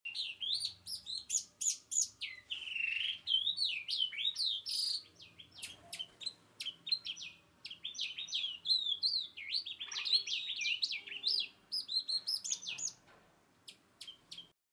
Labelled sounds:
Brown Rock Chat (Oenanthe fusca)
- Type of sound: subsong
- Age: adult
- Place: Clement Town, Dehradun, Uttarakhand, India
- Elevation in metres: 600
- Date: 2021-03-09 13:30
- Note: Recording unedited Suburban garden. Bird was sitting on a wall. Upright posture. Warm afternoon